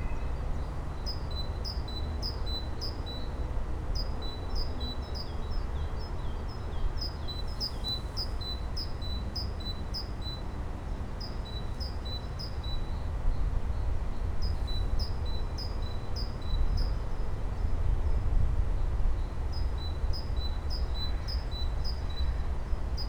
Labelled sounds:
Great Tit (Parus major)
- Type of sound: song